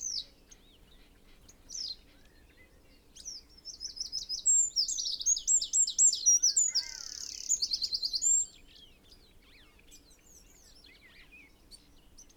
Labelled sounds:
Western Yellow Wagtail (Motacilla flava)